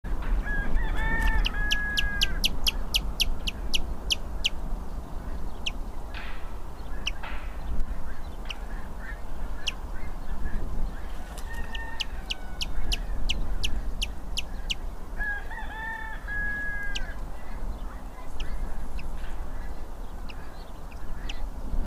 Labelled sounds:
Black-winged Kite (Elanus caeruleus)
- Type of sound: call, flight call
- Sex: female, male
- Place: espartinas, sevilla, andalucía, Spain
- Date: 2017-01-07